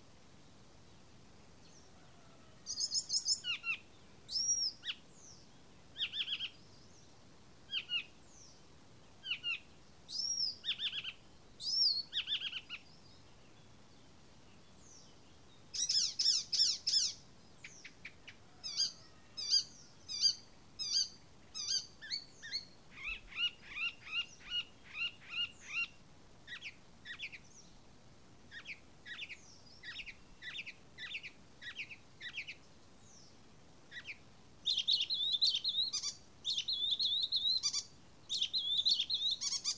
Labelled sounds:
Icterine Warbler (Hippolais icterina)
- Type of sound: song